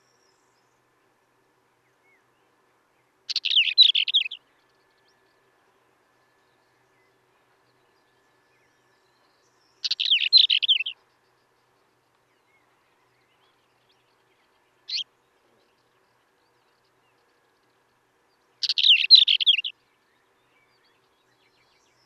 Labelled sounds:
Western Black-eared Wheatear (Oenanthe hispanica)
- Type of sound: song